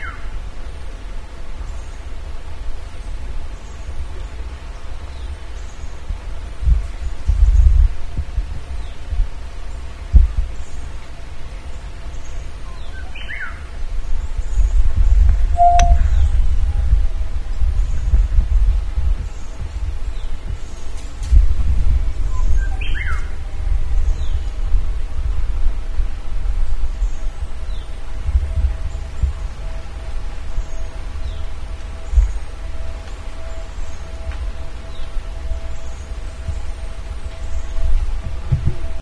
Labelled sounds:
Whiskered Wren (Pheugopedius mystacalis)
- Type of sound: song